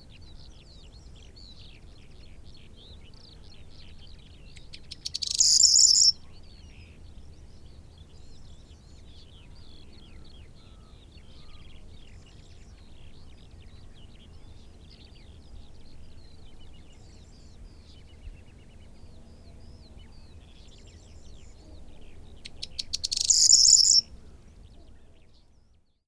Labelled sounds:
Corn Bunting (Emberiza calandra)
- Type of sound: song